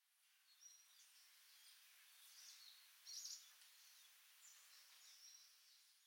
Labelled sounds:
Streaky Seedeater (Crithagra striolata)
- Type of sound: call
- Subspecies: striolata
- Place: Westlands, Nairobi, Kenya
- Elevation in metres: 1700
- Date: 2015-03-25 17:00